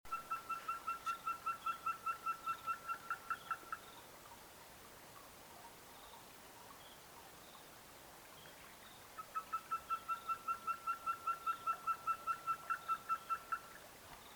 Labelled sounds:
Pacific Pygmy Owl (Glaucidium peruanum)
- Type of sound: song
- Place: Camarones, Arica Province, Arica and Parinacota Region, Chile
- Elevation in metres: 1100
- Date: 2013-11-18 23:00